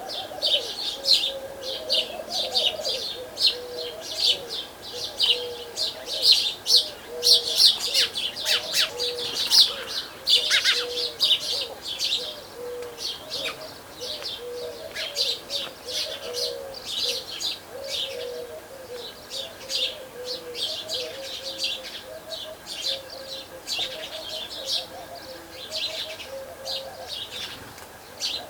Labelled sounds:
House Sparrow (Passer domesticus)
- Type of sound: call